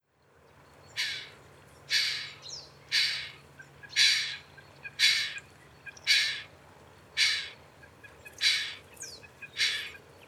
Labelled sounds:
Common Snipe (Gallinago gallinago)
- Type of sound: song
- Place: Fårskäret, Nordmaling Municipality, Västerbottens län, Sweden
- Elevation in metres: 0
- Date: 2022-05-07 06:30
- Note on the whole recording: Recorded at very close range. Mewing sound at 00:56 new to me. Unattended recording